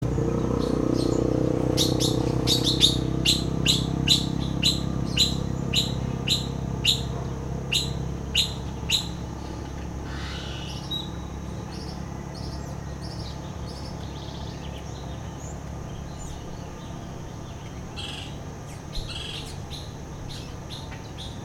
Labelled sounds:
Melodious Blackbird (Dives dives)
- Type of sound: call, song
- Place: Monteverde, Provincia de Guanacaste, Costa Rica
- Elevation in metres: 1600
- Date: 2017-01-14 06:00